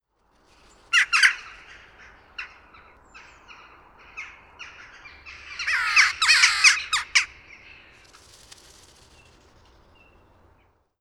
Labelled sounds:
Western Jackdaw (Coloeus monedula)
- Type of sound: call, wing beats
- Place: Umeå stad, Västerbottens län, Sweden
- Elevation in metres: 10
- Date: 2020-01-16 12:00